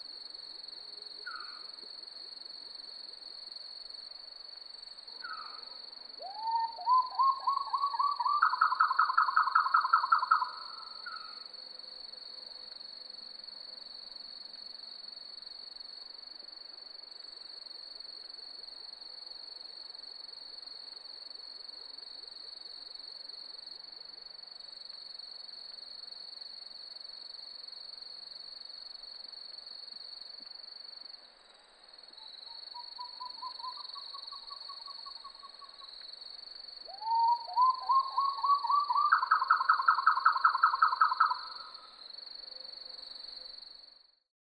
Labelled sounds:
Spotted Nightjar (Eurostopodus argus)
- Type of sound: song